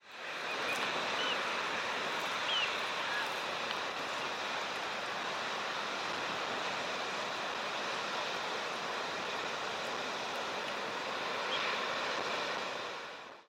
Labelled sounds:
Eurasian Oystercatcher (Haematopus ostralegus)
- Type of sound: flight call
- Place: Litoral de Moledo, Caminha, Viana do Castelo, Portugal
- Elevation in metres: 10
- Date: 2022-11-26 12:04